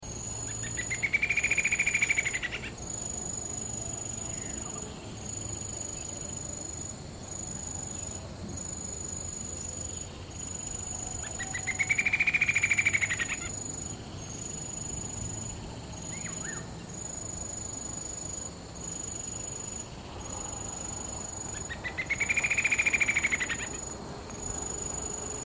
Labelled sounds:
Bahia Antwren (Herpsilochmus pileatus)
- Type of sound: song
- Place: Brazil 26 km S Valença, Bahia, Brazil
- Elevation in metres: 20
- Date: 2005-10-07 6:35